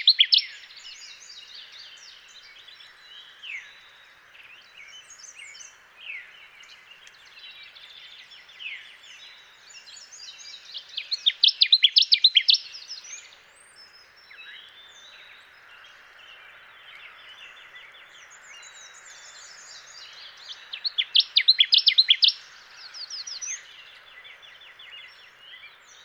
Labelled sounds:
Connecticut Warbler (Oporornis agilis)